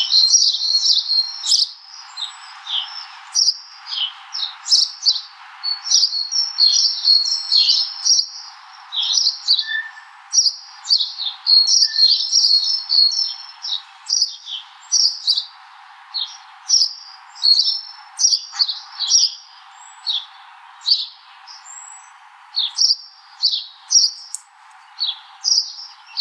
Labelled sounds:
House Sparrow (Passer domesticus)